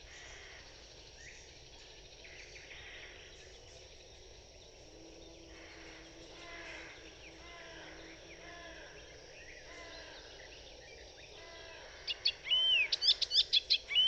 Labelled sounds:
Icterine Warbler (Hippolais icterina)
- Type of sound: song